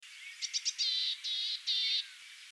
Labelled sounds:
Willow Tit (Poecile montanus)
- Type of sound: call
- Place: Dwingelderveld, Drenthe, Netherlands
- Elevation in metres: 5
- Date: 2009-04-03